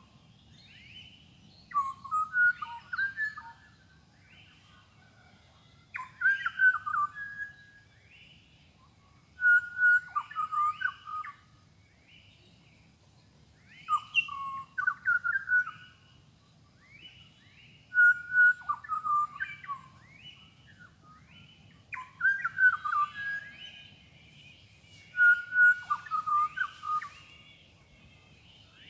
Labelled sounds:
Pied Butcherbird (Cracticus nigrogularis)
- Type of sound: dawn song